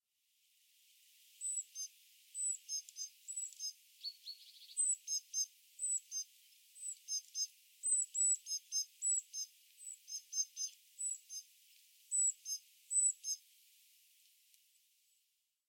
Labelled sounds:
Great Tit (Parus major)
- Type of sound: call
- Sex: male
- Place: Gedser, Gedser bird observatory and ringing station (GFU), Denmark
- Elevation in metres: 0
- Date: 2013-03-23 09:30